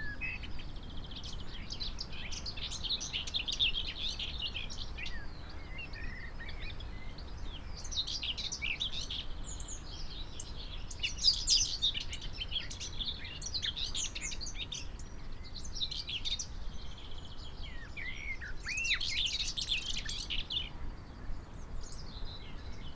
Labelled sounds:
Common Blackbird (Turdus merula)